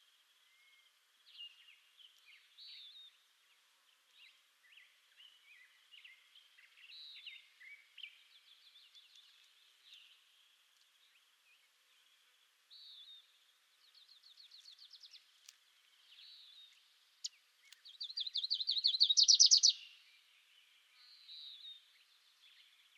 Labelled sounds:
Grace's Warbler (Setophaga graciae)
- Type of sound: song